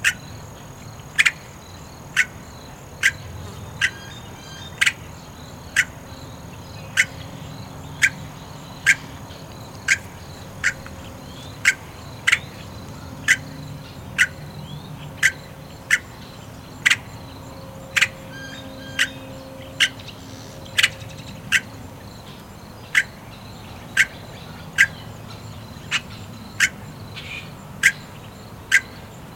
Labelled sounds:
Yellow-headed Blackbird (Xanthocephalus xanthocephalus)
- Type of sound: call